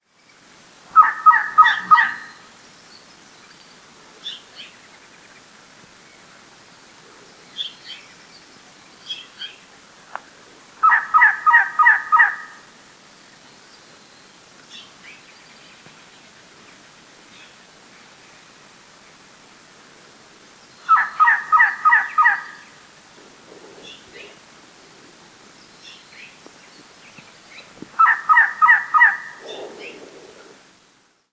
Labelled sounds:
Elegant Trogon (Trogon elegans)
- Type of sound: song
- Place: Upper Cave Creek, Chiricahua Mountains, Cochise County, Arizona, United States
- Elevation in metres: 1700
- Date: 2016-05-30 06:09
- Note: eBird checklist